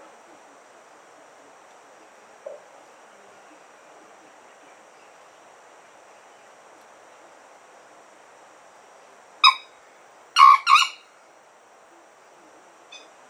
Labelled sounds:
Sri Lanka Junglefowl (Gallus lafayettii)
- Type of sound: song
- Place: Sinharaja NP, Ratnapura, Sri Lanka
- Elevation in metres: 500
- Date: 2014-12-12